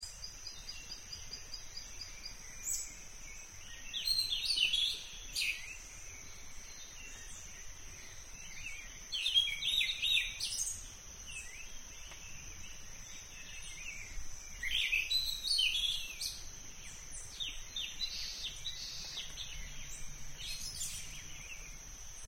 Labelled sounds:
Santa Marta Antbird (Drymophila hellmayri)
- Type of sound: song
- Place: El Campano, above Minca, Santa Marta Mountains, Colombia
- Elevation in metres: 1350
- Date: 2013-05-19 09:00